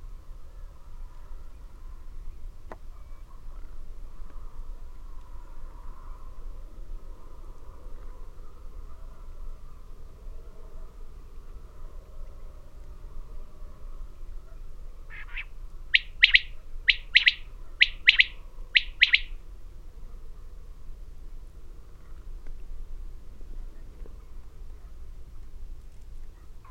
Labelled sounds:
Common Quail (Coturnix coturnix)
- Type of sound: call